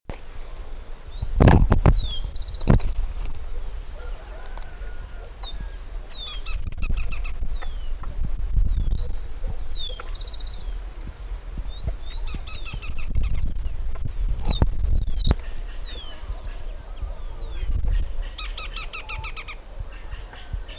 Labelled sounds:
Silvery-throated Spinetail (Synallaxis subpudica)
- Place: SFF Iguaque, Colombia
- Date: 2001-06-09